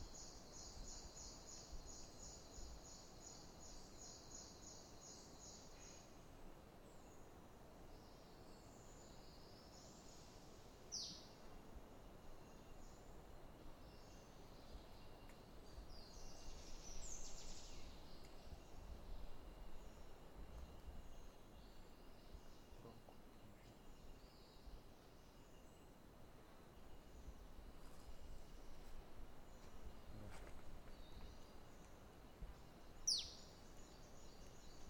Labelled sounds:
Malachite Kingfisher (Corythornis cristatus)
- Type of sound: call